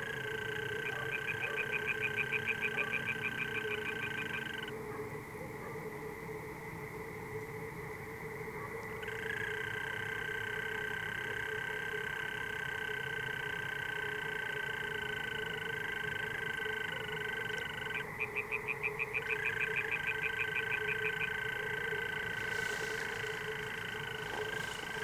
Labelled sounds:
European mole cricket (Gryllotalpa gryllotalpa)
- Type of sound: calling song